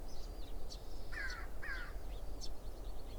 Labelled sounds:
Western Jackdaw (Coloeus monedula)
- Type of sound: call
- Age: adult
- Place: Kristinelund, Mörbylånga Municipality, Kalmar län, Sweden
- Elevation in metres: 20
- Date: 2022-05-13 05:47